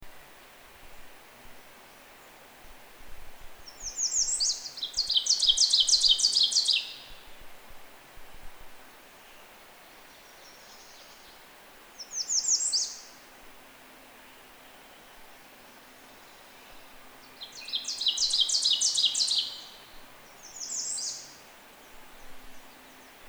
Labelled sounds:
American Redstart (Setophaga ruticilla)
- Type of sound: song
- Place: Pawtuckaway State Park (near Nottingham), Rockingham County, New Hampshire, United States
- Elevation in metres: 120
- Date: 2019-05-08 10:00